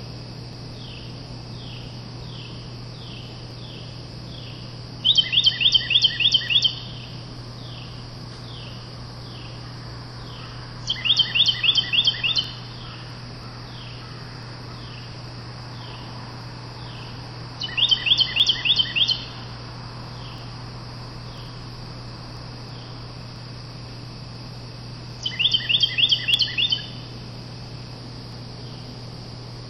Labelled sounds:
Carolina Wren (Thryothorus ludovicianus)
- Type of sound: song